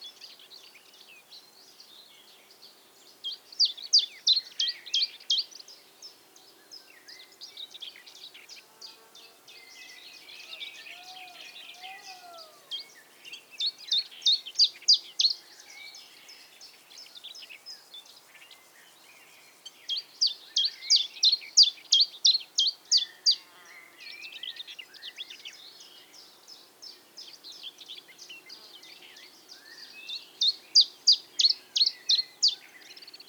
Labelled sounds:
Common Chiffchaff (Phylloscopus collybita)
- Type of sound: song